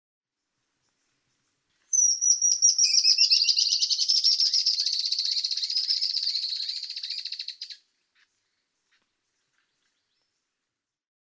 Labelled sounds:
White-browed Spinetail (Hellmayrea gularis)
- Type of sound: song
- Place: Chamicero del Perijá Proaves Reserve, Cesar, Colombia
- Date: 2021-11-12 06:30
- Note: Song of a pair